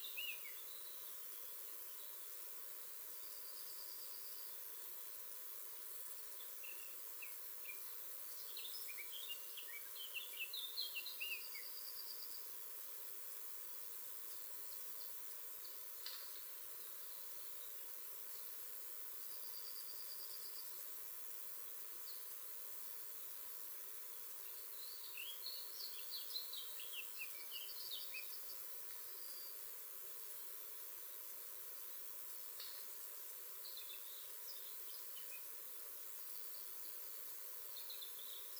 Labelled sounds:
Eurasian Blackcap (Sylvia atricapilla)
- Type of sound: song